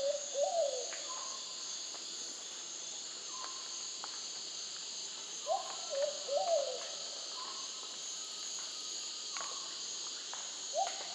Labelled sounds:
Plumbeous Pigeon (Patagioenas plumbea)
- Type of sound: song